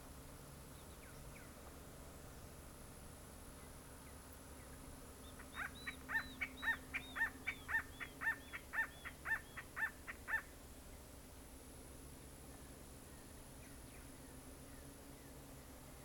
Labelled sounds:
Rio Branco Antbird (Cercomacra carbonaria)
- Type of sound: song